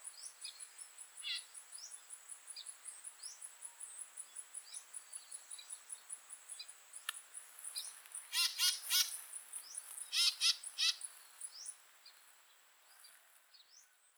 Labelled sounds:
Ashy Woodswallow (Artamus fuscus)
- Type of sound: call